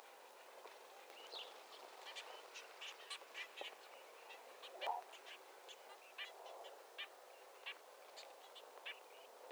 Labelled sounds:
Trumpeter Finch (Bucanetes githagineus)
- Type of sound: call
- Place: Sijilmassa, Errachidia Province, Drâa-Tafilalet, Morocco
- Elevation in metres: 750
- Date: 2024-03-08 08:30
- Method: in the hand